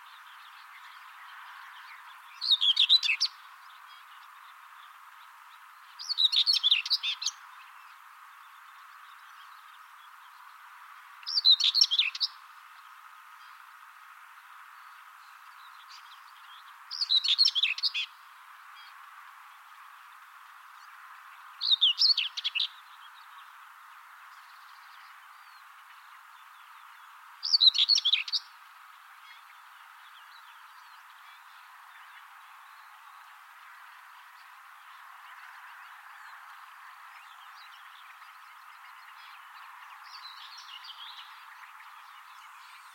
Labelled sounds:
Common Whitethroat (Curruca communis)
- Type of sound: song